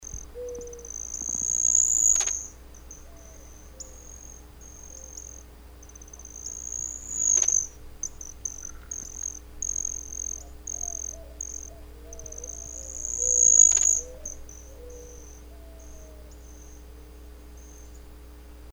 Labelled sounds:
Broad-tailed Hummingbird (Selasphorus platycercus)
- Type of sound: display, wing whine
- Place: Portal, Arizona, United States
- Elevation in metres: 1400
- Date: 2013-04-19 16:56
- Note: (for all of these display flights, the dive is roughly circular, perhaps more accurately elliptical, with the mechanical two- or three-note fft coming at the bottom, with shifting crescendos of wing whine as the bird apparently speeds into the downward descent; at times the male will hover without audible wing noise between some of the dives)